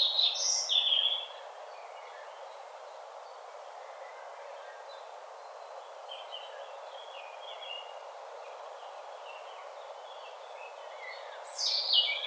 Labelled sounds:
European Robin (Erithacus rubecula)
- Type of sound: song